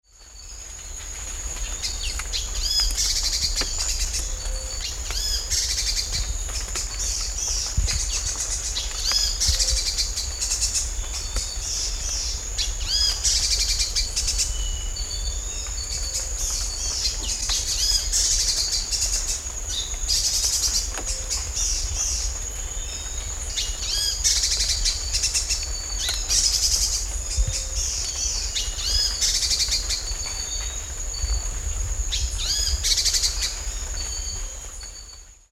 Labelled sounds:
Tawny-faced Gnatwren (Microbates cinereiventris)
- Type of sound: song
- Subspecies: cinereiventris
- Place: Esmeraldas: Playa de Oro, village and vicinity, Río Santiago, Ecuador
- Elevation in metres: 70
- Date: 1996-06-21
- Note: Moore et al. 2013: Bird Sounds of Ecuador DVD During territorial dispute